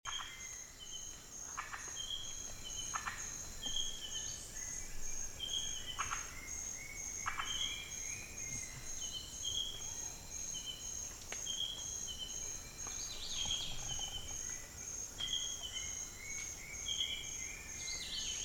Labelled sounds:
Green Oropendola (Psarocolius viridis)
- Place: PNN Chiribiquete, cuñaré, Colombia
- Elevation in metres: 350
- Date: 2000-01-11